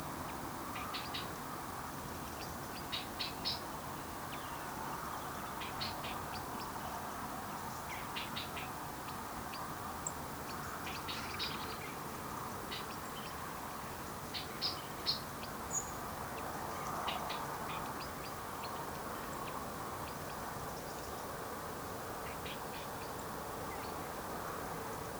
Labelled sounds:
Grey Partridge (Perdix perdix)
- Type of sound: aberrant, alarm call, call
- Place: Davron, Yvelines, Île-de-France, France
- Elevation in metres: 110
- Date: 2021-10-17 09:00
- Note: Id certainty 80%